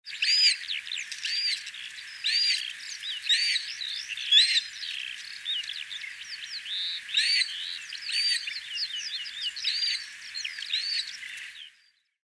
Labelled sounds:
Western Marsh Harrier (Circus aeruginosus)
- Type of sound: begging call
- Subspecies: aeruginosus
- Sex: female
- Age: adult
- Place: powiat grodziski, Mazowieckie, Poland
- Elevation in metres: 110
- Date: 2021-04-26 06:00
- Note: without overtone Strong wind in the background